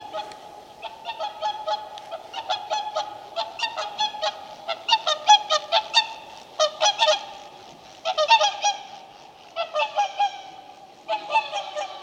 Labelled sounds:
Whooper Swan (Cygnus cygnus)
- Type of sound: flight call
- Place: Norra Långsbo, Delsbo, Hälsingland, Sweden
- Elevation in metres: 50
- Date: 2019-11-01 16:30
- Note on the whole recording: Recorded: Coniferous forest, close to a lake. Four swans passing overhead. One bird lags behind. Other distinguishable species: Recording equipment: Wildtronics Pro Mini Parabolic, Mini Stereo PIP Microphone, Zoom H5 Recorder